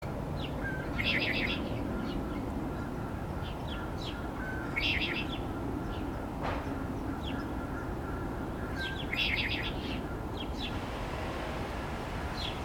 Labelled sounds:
Red-winged Blackbird (Agelaius phoeniceus)
- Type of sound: call, song
- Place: Oyster Bay (near Lattingtown), Nassau, New York, United States
- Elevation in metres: 10
- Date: 2015-03-12 08:00